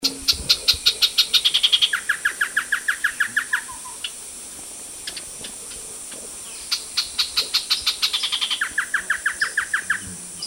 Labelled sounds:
Chattering Gnatwren (Ramphocaenus sticturus)
- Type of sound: call, song
- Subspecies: obscurus
- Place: Portillo, S of Iberia, Madre de Dios, Peru
- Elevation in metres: 300
- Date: 2011-11-19 11:40
- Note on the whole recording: Response to playback from a bird that stayed below 3m of ground in dense Guadua-dominated understory with open overstory. Came in within 5m of me in response to playback